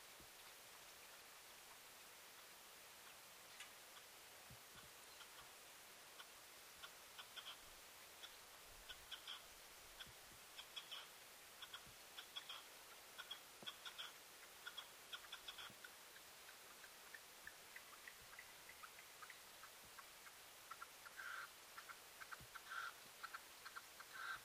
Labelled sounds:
Red-legged Partridge (Alectoris rufa)
- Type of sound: song